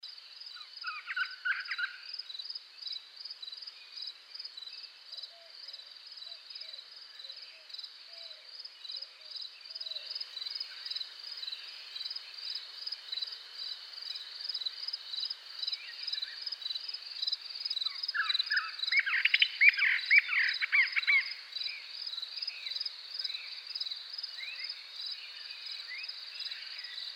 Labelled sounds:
Curve-billed Thrasher (Toxostoma curvirostre)
- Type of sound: song
- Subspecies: celsum
- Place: Portal, Arizona, United States
- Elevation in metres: 1400
- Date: 2014-07-15 04:53
- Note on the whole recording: interval shortened by about 15 seconds at 0:27.5; singing from low inside dense oaks under sycamore canopy near creek, a relatively dense riparian location for this species; a few notes over-recorded in first half; some call notes could have come from a second bird (I could not see much of what was going on); most thrashers are not singing extensively right now; this may have been the entire song, from the first couple of hesitant notes, a gap, and it then went silent at end; at CCR, different from any I have taped this year